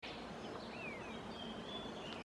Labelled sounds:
Common Buzzard (Buteo buteo)
- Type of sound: song
- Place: Cevio, Vallemaggia, Ticino, Switzerland
- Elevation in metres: 900
- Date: 2017-06-11 10:30